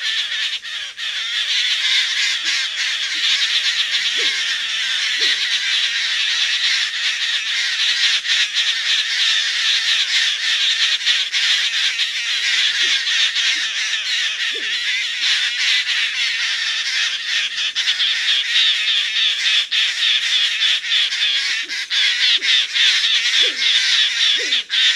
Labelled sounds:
San Blas Jay (Cyanocorax sanblasianus)
- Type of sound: call